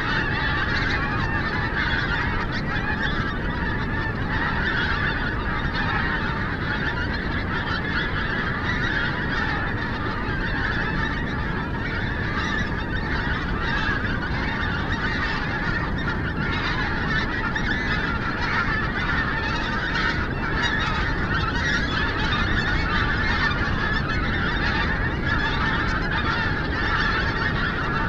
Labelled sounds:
Pink-footed Goose (Anser brachyrhynchus)